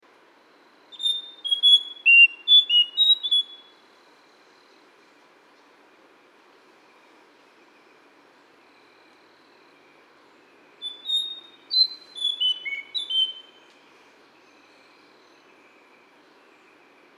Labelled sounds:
Lesser Ground Robin (Amalocichla incerta)
- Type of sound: song
- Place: Arfak Mountains, Vogelkop, Papua, Indonesia
- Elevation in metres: 1400
- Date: 2014-12-24 07:22